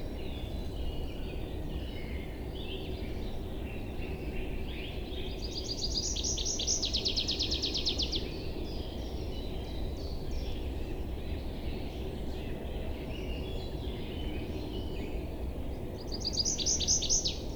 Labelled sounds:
Tree Pipit (Anthus trivialis)
- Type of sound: song